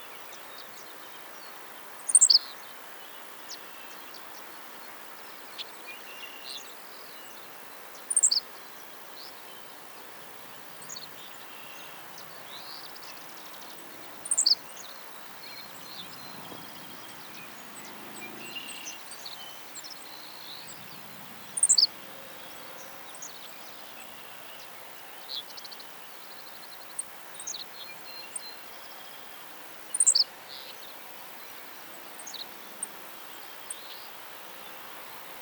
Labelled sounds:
Henslow's Sparrow (Centronyx henslowii)